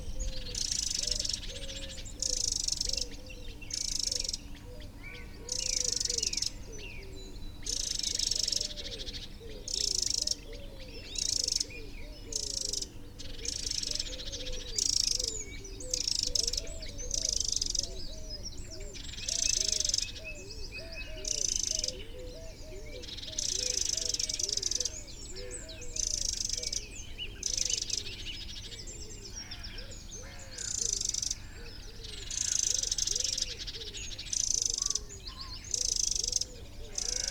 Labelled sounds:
Eurasian Wren (Troglodytes troglodytes)
- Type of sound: call